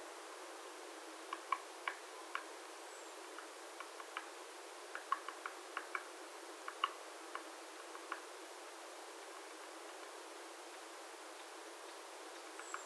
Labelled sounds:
Great Spotted Woodpecker (Dendrocopos major)